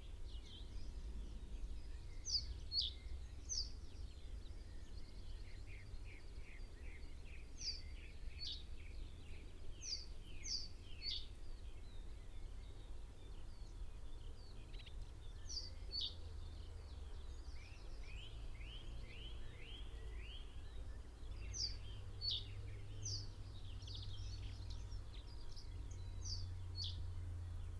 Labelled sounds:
Common Reed Bunting (Emberiza schoeniclus)
- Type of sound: song